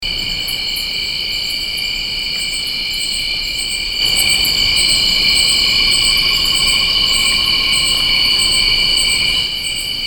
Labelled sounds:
Buff-fronted Owl (Aegolius harrisii)
- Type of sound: song
- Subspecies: dabbenei
- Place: Florida, Departamento de Santa Cruz, Bolivia
- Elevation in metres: 1900
- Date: 2018-03-04 21:00
- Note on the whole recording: very distant calls at about 4-9, 33-37 and 55-60 seconds